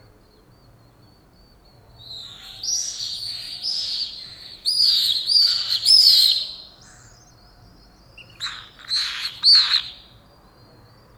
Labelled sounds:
Pallid Swift (Apus pallidus)
- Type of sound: begging call, call, screeching
- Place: Coria del Río, Sevilla, Andalucía, Spain
- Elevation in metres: 0
- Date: 2018-06-16 22:00